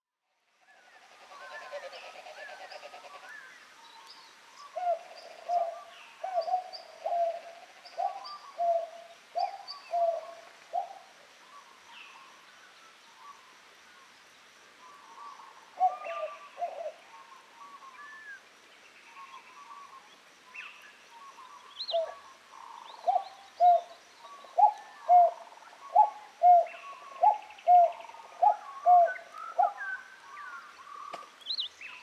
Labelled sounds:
Bar-shouldered Dove (Geopelia humeralis)
- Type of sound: song
- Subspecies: inexpectata
- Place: Artemis Station, Queensland, Australia
- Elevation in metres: 110
- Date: 2018-08-28 07:00